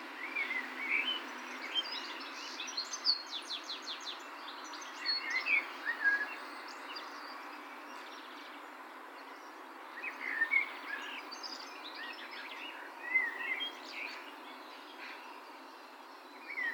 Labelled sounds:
Common Blackbird (Turdus merula)